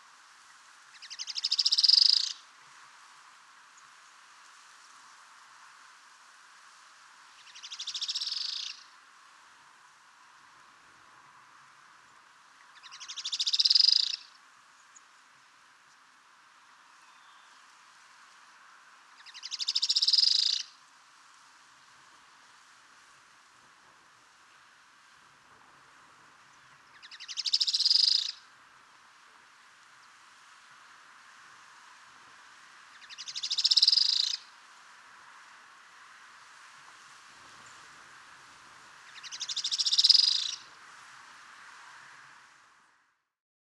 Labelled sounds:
Puna Canastero (Asthenes sclateri)